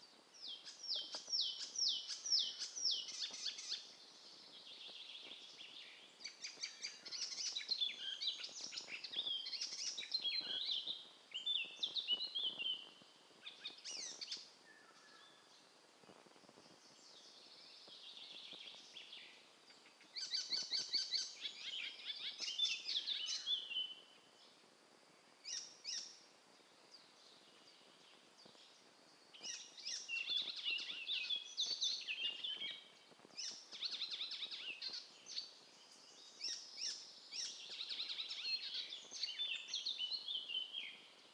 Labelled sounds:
Icterine Warbler (Hippolais icterina)
- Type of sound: song
- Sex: male
- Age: adult
- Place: Gmina Goniądz (near Goniądz), Powiat moniecki, Podlaskie, Poland
- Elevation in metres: 120
- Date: 2022-06-23 18:00